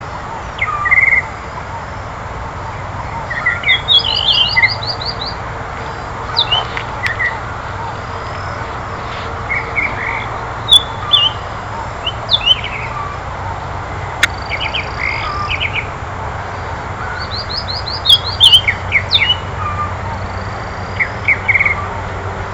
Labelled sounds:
Tropical Gnatcatcher (Polioptila plumbea)
- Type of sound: call, song
- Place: Jiménez, Lara, Venezuela
- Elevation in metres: 700
- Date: 2011-03-17 08:30